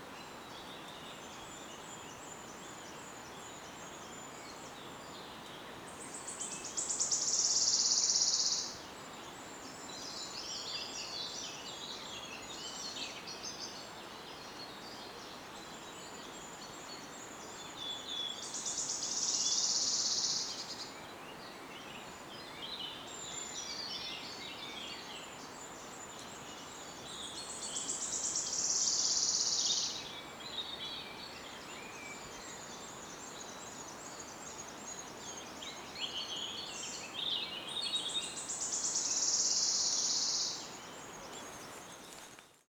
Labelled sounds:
Wood Warbler (Phylloscopus sibilatrix)
- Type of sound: song